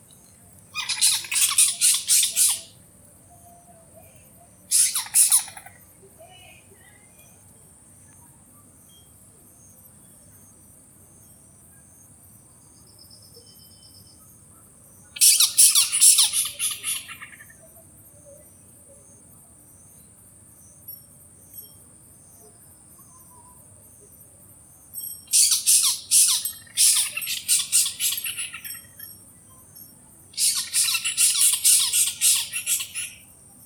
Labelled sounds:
Spotted Owlet (Athene brama)
- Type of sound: call
- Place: IIT Madras, Chennai, Tamil Nadu, India
- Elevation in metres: 10
- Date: 2017-12-28 19:00